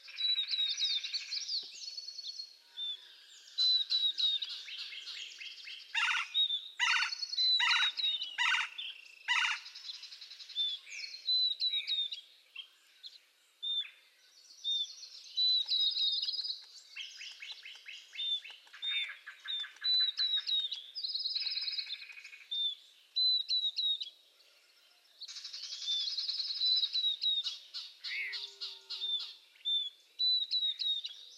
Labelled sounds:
Northern Beardless Tyrannulet (Camptostoma imberbe)
- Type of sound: dawn song